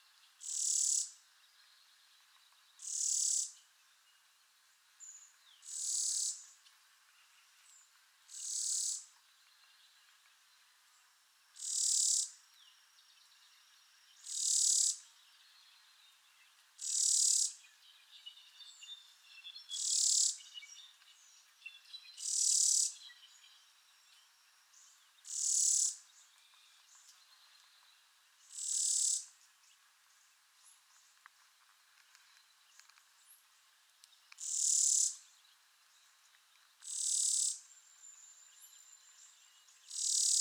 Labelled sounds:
Crescent-chested Warbler (Oreothlypis superciliosa)
- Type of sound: song